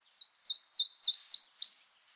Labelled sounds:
Iberian Chiffchaff (Phylloscopus ibericus)
- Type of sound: song
- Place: Wallbach AG, Switzerland
- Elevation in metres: 282
- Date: 2010-04-22 10:00